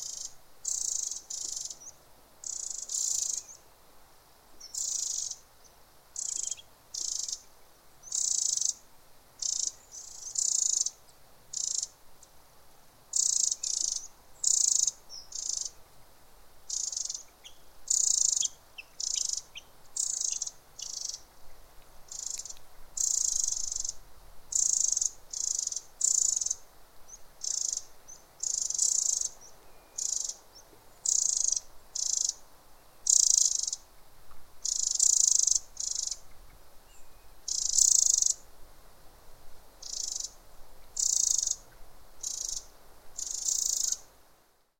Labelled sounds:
Eurasian Wren (Troglodytes troglodytes)
- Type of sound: call